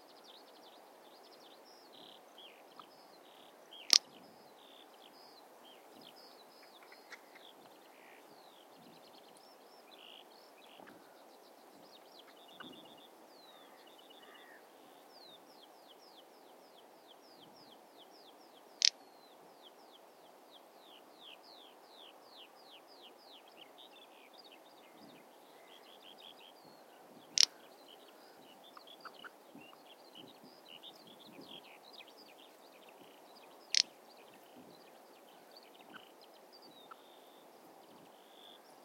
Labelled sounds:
Little Bustard (Tetrax tetrax)
- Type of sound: song